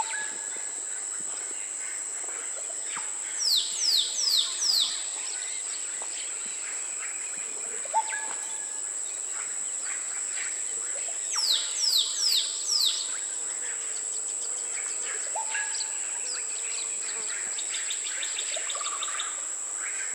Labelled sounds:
Pale-eyed Blackbird (Agelasticus xanthophthalmus)
- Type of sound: song